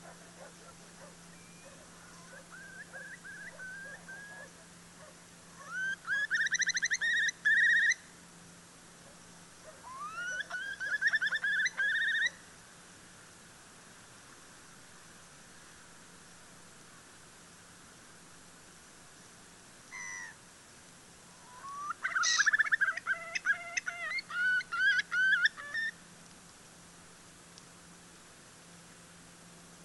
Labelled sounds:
Eurasian Curlew (Numenius arquata)
- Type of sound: song
- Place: Ballycotton, County Cork, Ireland
- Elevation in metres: 0
- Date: 2022-07-27 07:00